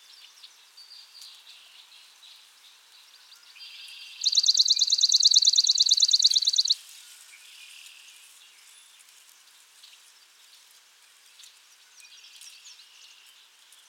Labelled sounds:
Swamp Sparrow (Melospiza georgiana)
- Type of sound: song